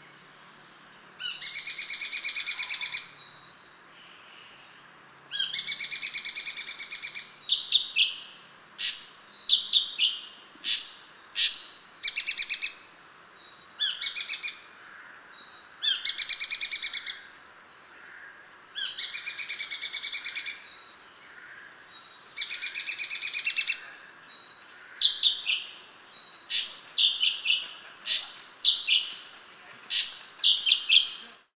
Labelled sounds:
Ashy Drongo (Dicrurus leucophaeus)
- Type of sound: call
- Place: Mount Kinabalu lower slopes, Sabah, Borneo, Malaysia
- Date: 2017-02-03 07:30
- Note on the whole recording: With Besra-like long call. Imitation or a true Besra?